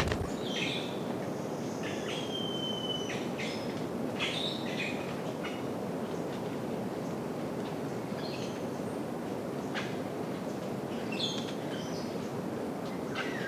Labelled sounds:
Red-bellied Grackle (Hypopyrrhus pyrohypogaster)